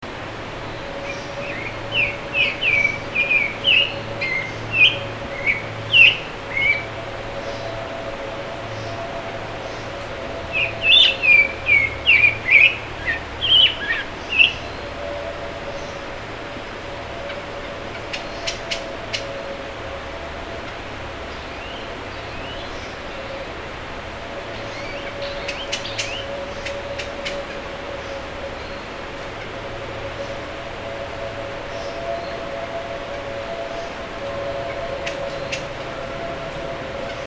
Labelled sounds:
Red-crowned Ant Tanager (Habia rubica)
- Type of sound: call, song
- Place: Caminho do Itupava, Brazil
- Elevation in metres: 450
- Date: 2010-07-22 13:34